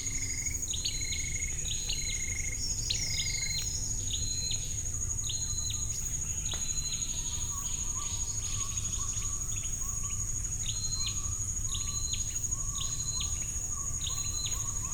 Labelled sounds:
Dark-necked Tailorbird (Orthotomus atrogularis)
- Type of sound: song